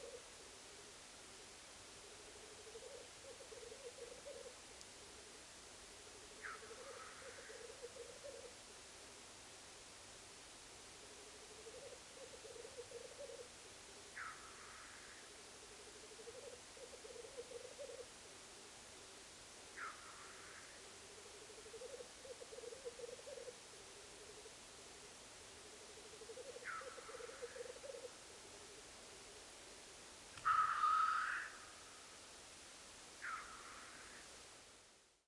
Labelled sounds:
Black Grouse (Lyrurus tetrix)
- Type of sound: song